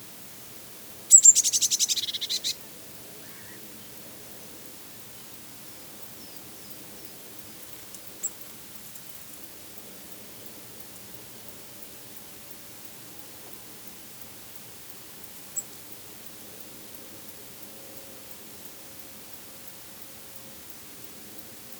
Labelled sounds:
Eurasian Blue Tit (Cyanistes caeruleus)
- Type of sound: flight call
- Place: Parc de Saint-Cloud (near Saint-Cloud), Hauts-de-Seine, Île-de-France, France
- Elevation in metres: 130
- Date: 2019-08-10 07:00